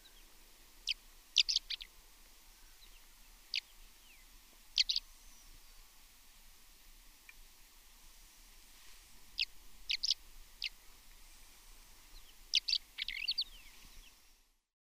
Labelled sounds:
Pied Wheatear (Oenanthe pleschanka)
- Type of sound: song and call